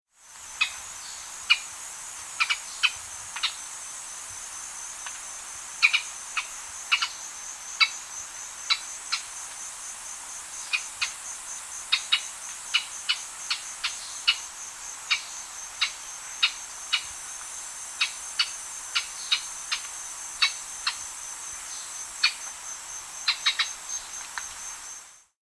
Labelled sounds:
Coraya Wren (Pheugopedius coraya)